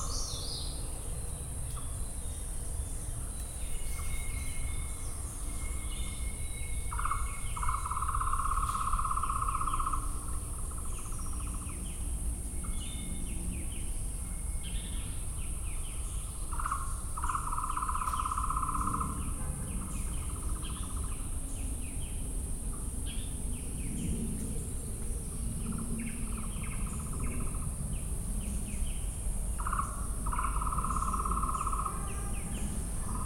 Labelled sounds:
Flame-fronted Barbet (Psilopogon armillaris)
- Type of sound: song